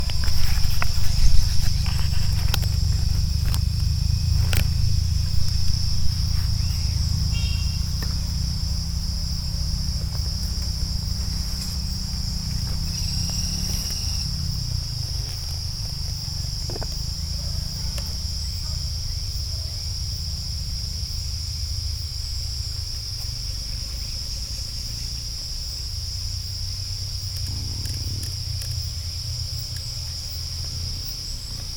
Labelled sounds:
Philippine Pygmy Woodpecker (Yungipicus maculatus)
- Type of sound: call
- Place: Nug As Alcoy Cebu, Philippines
- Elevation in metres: 200
- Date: 2019-05-26 07:00